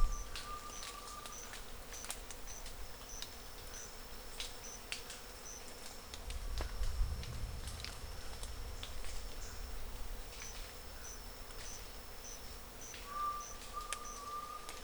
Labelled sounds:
Undulated Tinamou (Crypturellus undulatus)
- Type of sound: song